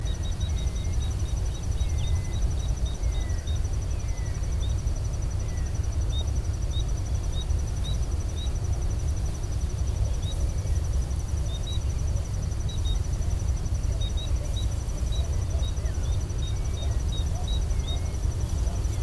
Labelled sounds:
Dwarf Tinamou (Taoniscus nanus)
- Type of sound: call
- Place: Brasilia, Federal District, Brazil
- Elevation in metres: 1200
- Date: 2007-10-19 06:30
- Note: Área de reserva de cerrado da EMBRAPA - DF. - Próximo á BR 060. Áreas com campo sujo , vegetacão predominante ( Canela -de-ema - Vellozia squamata)